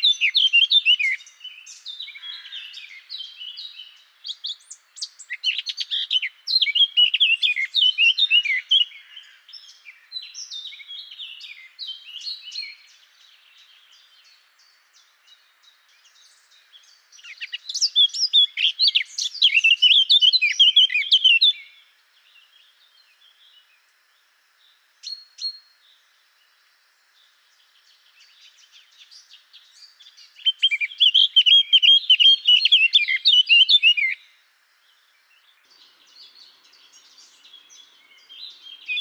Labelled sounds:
Eurasian Blackcap (Sylvia atricapilla)